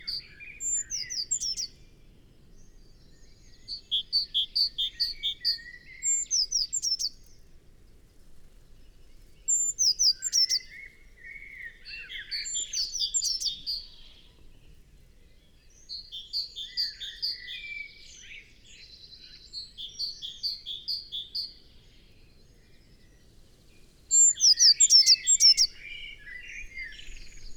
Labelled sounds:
Eurasian Blue Tit (Cyanistes caeruleus)
- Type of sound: song
- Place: Ryedale District (near Helperthorpe), North Yorkshire, England, United Kingdom
- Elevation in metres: 80
- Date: 2015-05-12 04:58